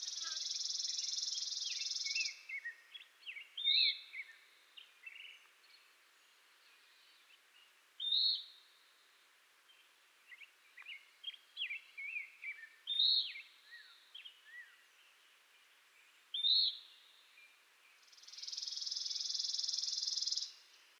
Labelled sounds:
Chipping Sparrow (Spizella passerina)
- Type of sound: song